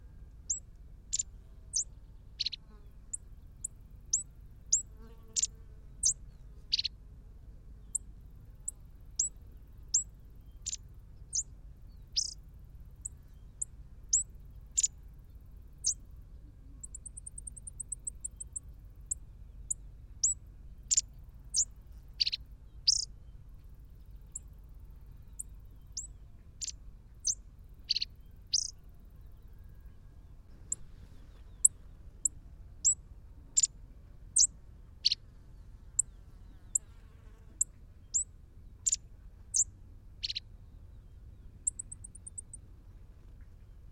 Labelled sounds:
Botteri's Sparrow (Peucaea botterii)
- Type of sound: call, song
- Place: San Augustin Etla, camino al bosque, Mexico
- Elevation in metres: 1900
- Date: 2015-07-06 09:00
- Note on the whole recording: wildtronics Super duper recording of atypic song/calls